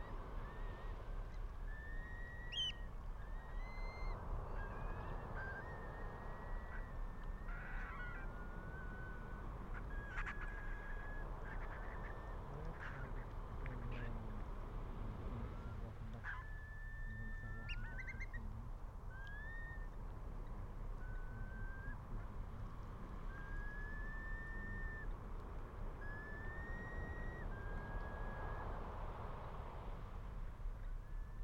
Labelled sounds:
Eurasian Whimbrel (Numenius phaeopus)
- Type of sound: call